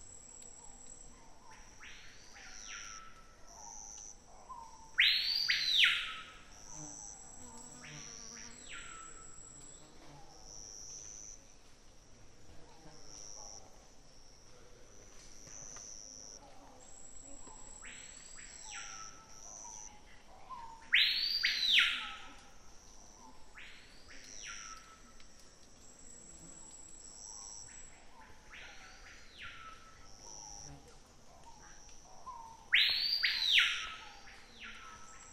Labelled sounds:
Screaming Piha (Lipaugus vociferans)
- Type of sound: song